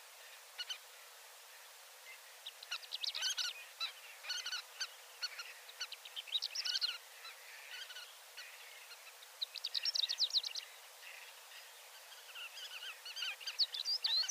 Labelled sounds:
Greater Short-toed Lark (Calandrella brachydactyla)
- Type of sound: call